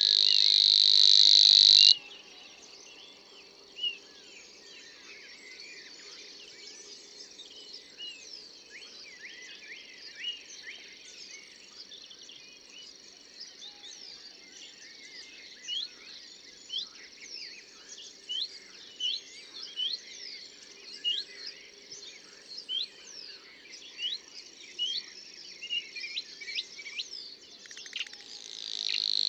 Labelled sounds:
Savi's Warbler (Locustella luscinioides)